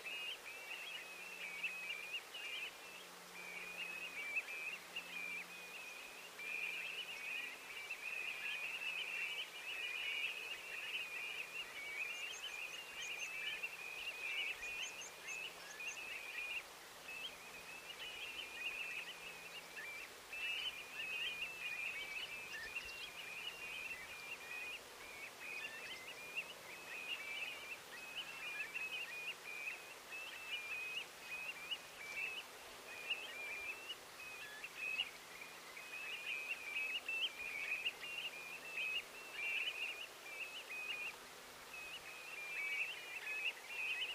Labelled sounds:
Common Ringed Plover (Charadrius hiaticula)